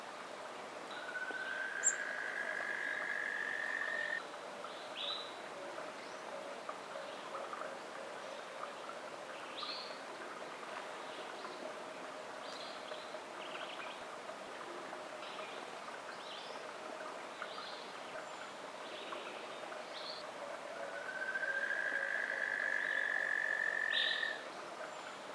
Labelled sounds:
Scaly-throated Honeyguide (Indicator variegatus)
- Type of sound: call
- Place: Port Alfred, Western District, Eastern Cape, South Africa
- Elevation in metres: 140
- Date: 2019-08-10 11:00
- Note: Two calls from the Scaly-throated Honeyguide. I have shortened the interval between the two calls and removed some birds calling in the interval. Recorded from a forest beside a small stream on a calm, warm morning in late winter